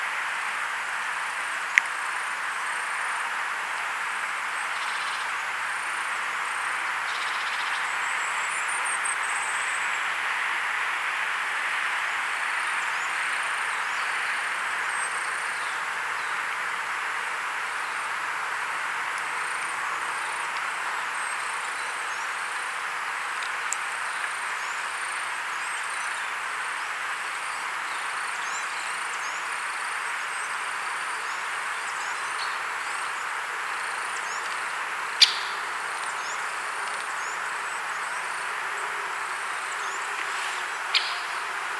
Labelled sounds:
Coal Tit (Periparus ater)
- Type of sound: song
- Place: Baden-Württemberg (near Radolfzell am Bodensee), Freiburg, Baden-Württemberg, Germany
- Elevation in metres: 400
- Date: 2016-12-12 16:22
- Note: Bird not seen, but this seems to be the same as e. g. XC322468 XC353851 XC296911